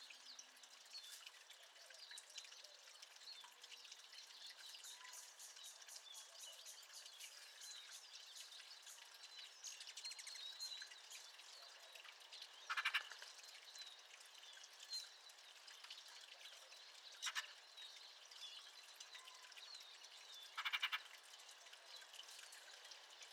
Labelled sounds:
Curve-billed Thrasher (Toxostoma curvirostre)
- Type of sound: begging call